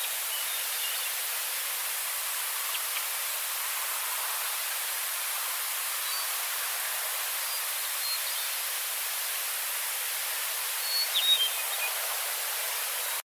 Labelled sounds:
Hermit Thrush (Catharus guttatus)